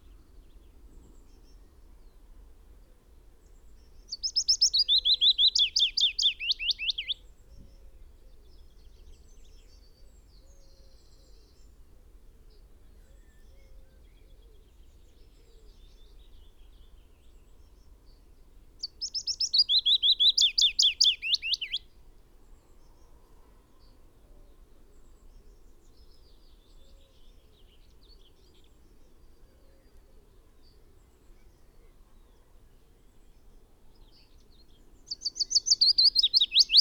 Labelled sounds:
Willow Warbler (Phylloscopus trochilus)